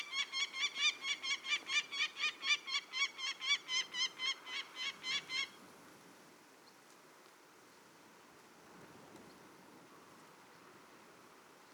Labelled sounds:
Peregrine Falcon (Falco peregrinus)
- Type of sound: call
- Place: Allaikhovsky District, Sakha Republic, Russian Federation
- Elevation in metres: 10
- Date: 2017-07-08 14:00